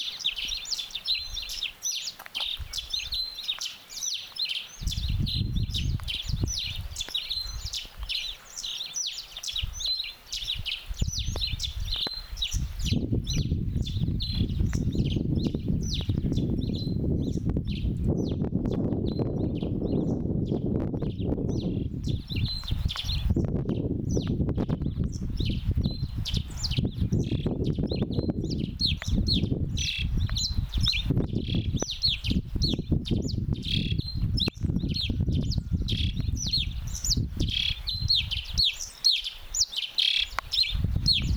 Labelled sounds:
Cape Sparrow (Passer melanurus)
- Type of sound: call